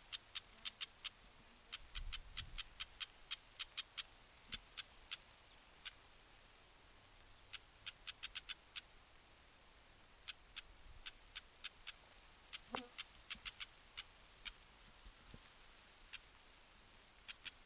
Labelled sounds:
Booted Warbler (Iduna caligata)
- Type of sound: call